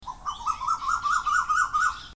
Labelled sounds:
Asian Koel (Eudynamys scolopaceus)
- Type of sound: call
- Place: Aldona, North Goa, Goa, India
- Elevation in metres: 0
- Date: 2012-05-18 18:37